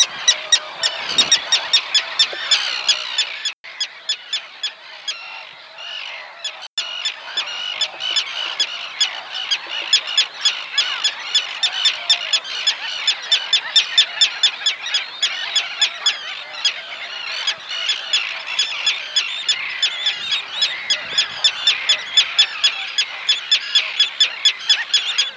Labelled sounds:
Common Tern (Sterna hirundo)